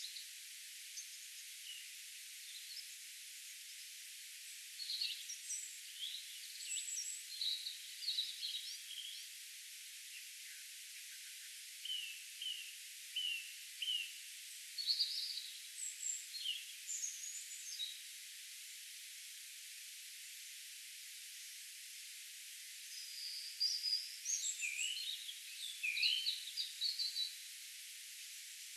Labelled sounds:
European Robin (Erithacus rubecula)
- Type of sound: song